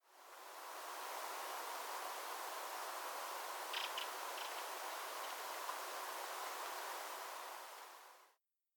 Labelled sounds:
Ring Ouzel (Turdus torquatus)
- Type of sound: nocturnal flight call
- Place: Hällögern; Västerbotten, Sweden
- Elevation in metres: 20
- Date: 2020-09-28 01:30